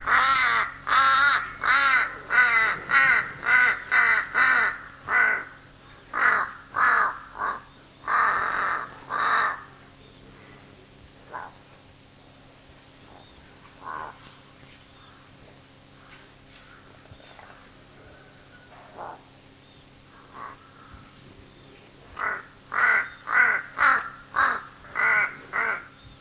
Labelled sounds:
Large-billed Crow (Corvus macrorhynchos)
- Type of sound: call
- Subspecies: intermedius
- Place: Ghorepani, western region, Nepal
- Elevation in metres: 2560
- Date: 1987-01-06 09:00